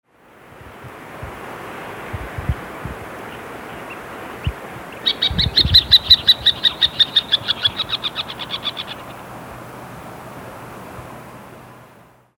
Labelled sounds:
Ecuadorian Rail (Rallus aequatorialis)
- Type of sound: song
- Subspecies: aequatorialis
- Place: Azuay: Laguna Llaviuco, Cajas plateau, Ecuador
- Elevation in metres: 3150
- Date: 2000-05-05 12:30